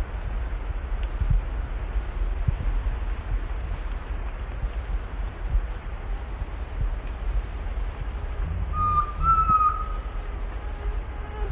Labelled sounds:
Elusive Antpitta (Grallaria eludens)